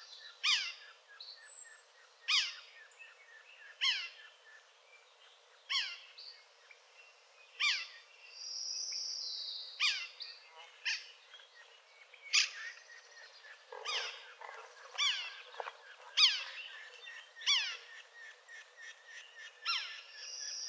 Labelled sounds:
Red-naped Sapsucker (Sphyrapicus nuchalis)
- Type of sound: call